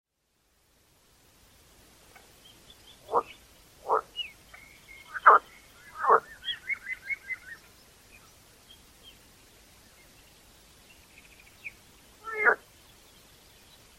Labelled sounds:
Little Ringed Plover (Charadrius dubius)
- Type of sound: call, flight call
- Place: Kalavashtitsa, Strelcha, Pazardzhik Province, Bulgaria
- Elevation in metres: 500
- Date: 2017-06-09 19:57